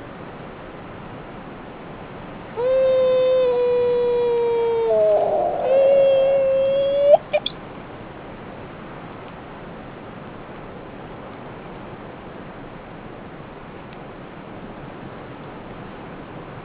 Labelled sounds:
Magenta Petrel (Pterodroma magentae)
- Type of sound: call